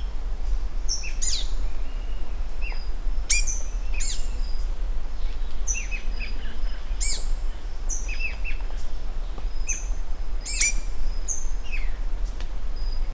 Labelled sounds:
Black-throated Grosbeak (Saltator fuliginosus)
- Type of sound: call